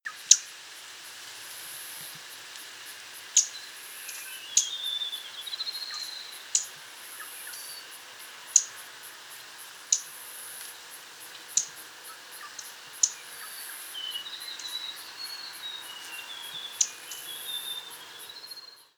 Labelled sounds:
New Zealand Fernbird (Poodytes punctatus)
- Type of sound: call
- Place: Chaslands, Clutha District, Otago, New Zealand
- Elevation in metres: 80
- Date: 2016-12-07 17:45